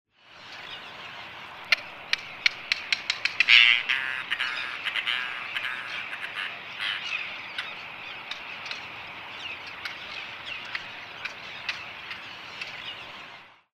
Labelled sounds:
Forster's Tern (Sterna forsteri)
- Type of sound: flight call
- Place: Bolsa Chica Ecological Preserve, Huntington Beach, Orange County, California, United States
- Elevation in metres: 0
- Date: 2015-04-07 06:33
- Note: near tern colonies